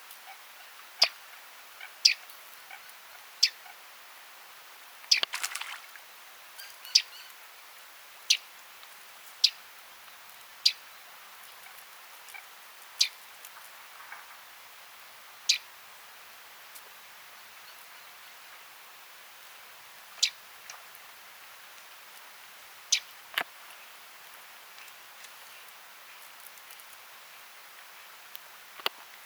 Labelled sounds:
Belding's Yellowthroat (Geothlypis beldingi)
- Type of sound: call